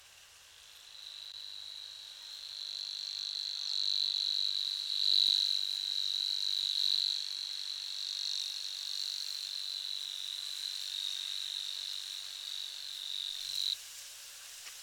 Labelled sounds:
Savi's Warbler (Locustella luscinioides)
- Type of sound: song
- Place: Observatoire de la Réserve Naturelle de l'Estuaire de la Seine (near Gonfreville-l'Orcher), Seine-Maritime, Normandie, France
- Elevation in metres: 10
- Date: 2022-04-26 20:01